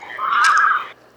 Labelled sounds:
Common Ostrich (Struthio camelus)
- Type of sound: call
- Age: juvenile
- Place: Valley Mills, Bosque County, Texas, United States
- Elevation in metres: 200
- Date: 2020-07-01